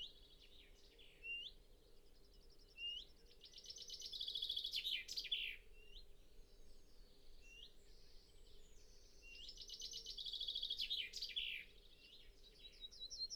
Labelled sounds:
Willow Warbler (Phylloscopus trochilus)